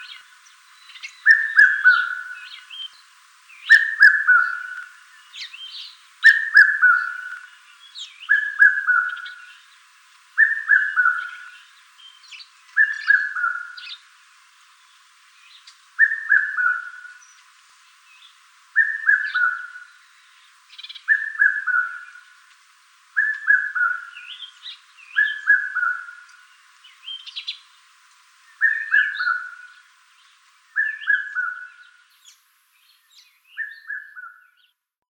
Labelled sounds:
Red-chested Cuckoo (Cuculus solitarius)
- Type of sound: call